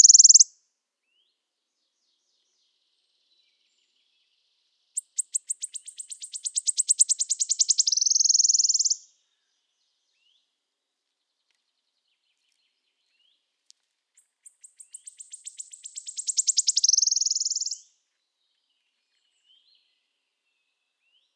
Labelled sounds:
Wood Warbler (Phylloscopus sibilatrix)
- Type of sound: song